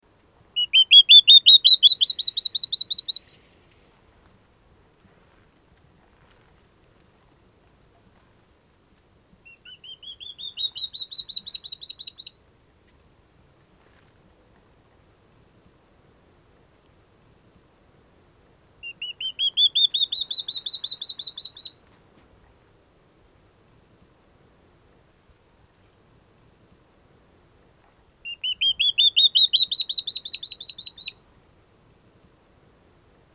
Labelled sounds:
Crescent-faced Antpitta (Grallaricula lineifrons)
- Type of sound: song
- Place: Acanama, Loja, Ecuador
- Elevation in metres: 3350
- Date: 2010-08-03 08:10